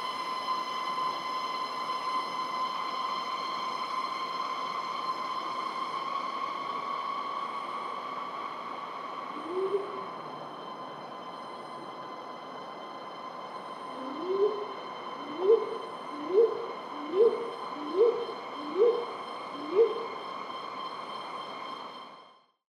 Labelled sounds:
Superb Fruit Dove (Ptilinopus superbus)
- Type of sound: song